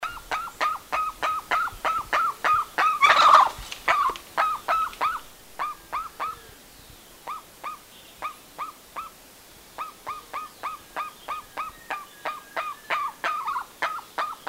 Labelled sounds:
Band-tailed Guan (Penelope argyrotis)
- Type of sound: alarm call
- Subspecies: albicauda
- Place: Cesar. Manaure, Serranía de Perijá, Páramo de Sabana Rubia, Colombia
- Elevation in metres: 2200
- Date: 2015-03-31 14:30